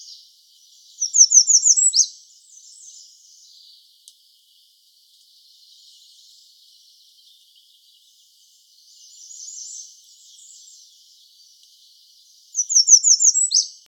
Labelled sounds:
American Redstart (Setophaga ruticilla)
- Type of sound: song